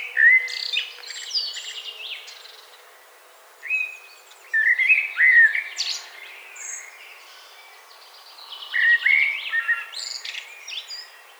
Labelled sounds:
Common Blackbird (Turdus merula)
- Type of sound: song